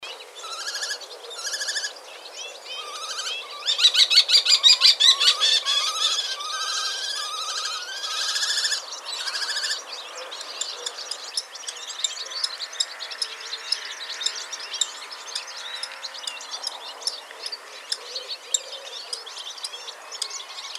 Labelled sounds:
Common Kestrel (Falco tinnunculus)
- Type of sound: call
- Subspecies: tinnunculus
- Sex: male
- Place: Portland Bill Bird Observatory, Dorset, England, United Kingdom
- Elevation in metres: 20
- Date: 2020-08-13 09:49
- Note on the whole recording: Calling of a male and unseen bird, probably a pair, perhaps close to a nest site